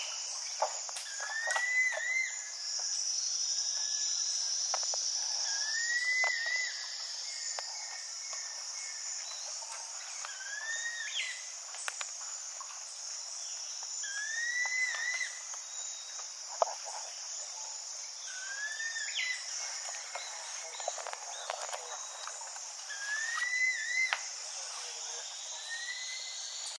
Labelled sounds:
Rufous-tailed Flatbill (Ramphotrigon ruficauda)
- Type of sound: song